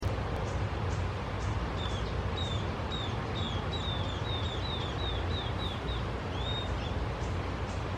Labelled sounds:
Southern Beardless Tyrannulet (Camptostoma obsoletum)
- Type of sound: duet, song
- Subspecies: sclateri
- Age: adult
- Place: Jardin Botanico, Quito, Ecuador
- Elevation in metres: 2800
- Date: 2020-10-05 09:15